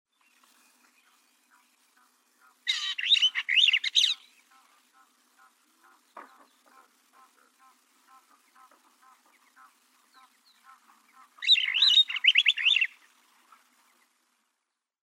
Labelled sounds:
Dark-capped Bulbul (Pycnonotus tricolor)
- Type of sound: Song
- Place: Ruaha National Park, Iringa, Tanzania
- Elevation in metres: 800
- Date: 2011-11-02 05:43